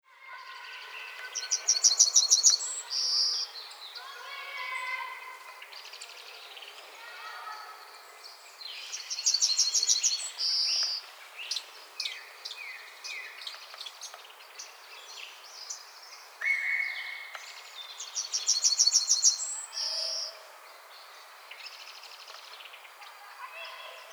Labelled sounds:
Yellowhammer (Emberiza citrinella)
- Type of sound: call, song
- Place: Naturpark Stromberg-Heuchelberg, Baden-Württemberg, Germany
- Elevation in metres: 320
- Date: 2015-03-04
- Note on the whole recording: Dusk. Field hedge close to forest